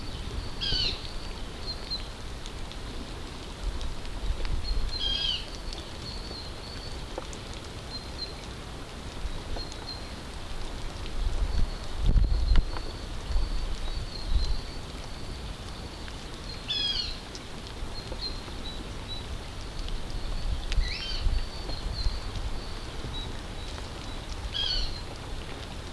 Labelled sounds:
Water Rail (Rallus aquaticus)
- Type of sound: call
- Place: Biscarrosse, Landes, Aquitaine, France
- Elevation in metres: 20
- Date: 2015-04-02 10:30
- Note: Dense reedbed close to lake and pine forest. Calls coming from within the reedbed